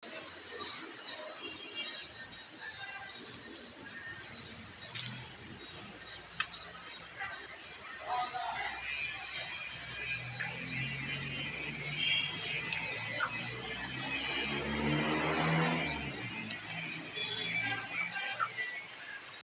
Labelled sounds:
Tropical Kingbird (Tyrannus melancholicus)
- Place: Los Esteros (near Manta), Manta, Manabí, Ecuador
- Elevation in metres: 20
- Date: 2021-12-17 10:28